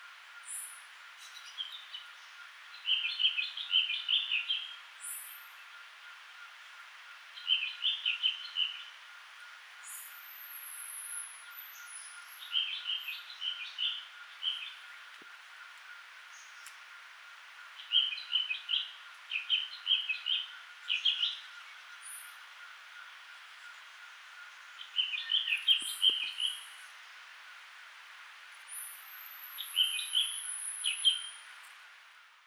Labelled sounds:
Bronzed Drongo (Dicrurus aeneus)
- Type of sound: call
- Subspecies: aeneus
- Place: Nam Kat Yorla Pa (waterfall road), Oudomxay Province, Laos
- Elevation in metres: 800
- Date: 2020-06-15 11:00